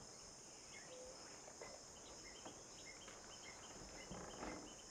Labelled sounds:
Yellow Tyrannulet (Capsiempis flaveola)
- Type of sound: song
- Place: Refugio Bartola, El Castillo, Departamento de Río San Juan, Nicaragua
- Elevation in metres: 70
- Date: 2017-03-11 07:30
- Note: Near marshy area along river. Recording low-pass filtered